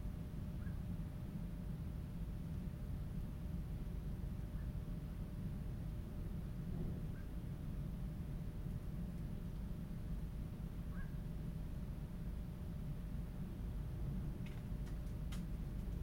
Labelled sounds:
Black-crowned Night Heron (Nycticorax nycticorax)
- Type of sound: nocturnal flight call